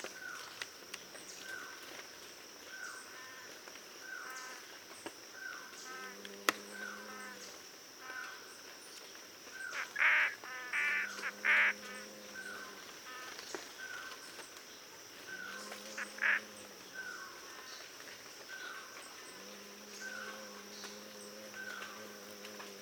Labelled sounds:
Blue Manakin (Chiroxiphia caudata)